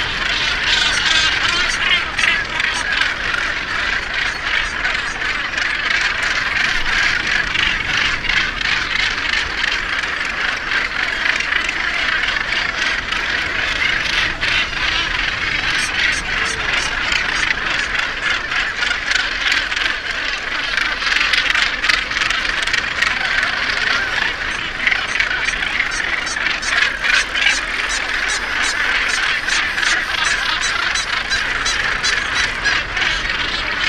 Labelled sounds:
Northern Gannet (Morus bassanus)